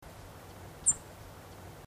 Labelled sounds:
Savannah Sparrow (Passerculus sandwichensis)
- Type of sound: flight call
- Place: Columbia-Shuswap B (near Revelstoke), Columbia-Shuswap, British Columbia, Canada
- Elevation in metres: 440
- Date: 2013-09-07 11:00